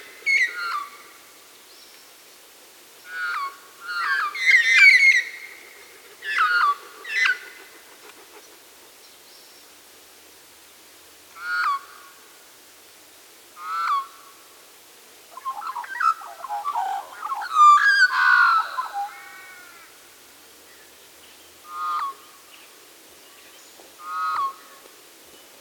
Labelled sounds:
Australian Magpie (Gymnorhina tibicen)